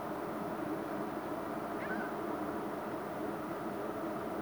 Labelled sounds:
Mediterranean Gull (Ichthyaetus melanocephalus)
- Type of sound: nocturnal flight call
- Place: Châlons-en-Champagne, Marne, Grand Est, France
- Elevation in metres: 80
- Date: 2020-05-03 02:30